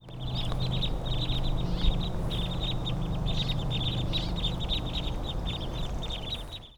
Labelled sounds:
Parrot Crossbill (Loxia pytyopsittacus)
- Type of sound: flight call
- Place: Sisjöns skjutfält, Mölndal, Gothenburg Municipality, Västra Götalands län, Sweden
- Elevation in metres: 60
- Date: 2018-10-14 09:00